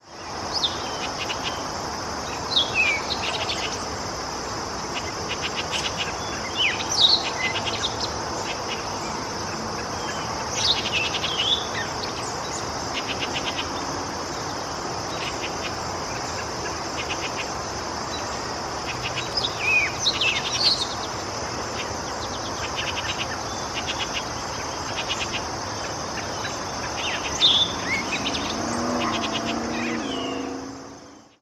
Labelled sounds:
Eastern Towhee (Pipilo erythrophthalmus)
- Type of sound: song
- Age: juvenile
- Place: Norristown Farm Park, Pennsylvania, United States
- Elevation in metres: 50
- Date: 2015-08-05 07:30